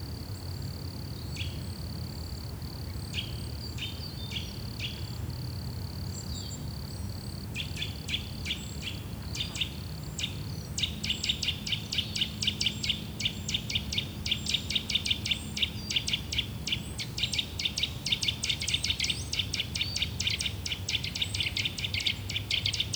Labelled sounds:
Eurasian Nuthatch (Sitta europaea)
- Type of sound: call